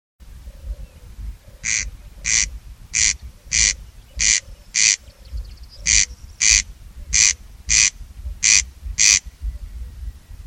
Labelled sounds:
Corn Crake (Crex crex)
- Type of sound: song
- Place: Sveti Iliya, Strelcha, Pazardzhik Province, Bulgaria
- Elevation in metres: 480
- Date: 2015-05-01 15:00